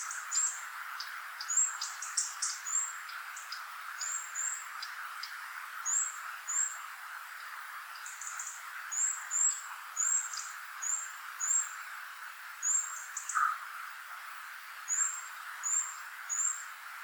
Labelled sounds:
Goldcrest (Regulus regulus)
- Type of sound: call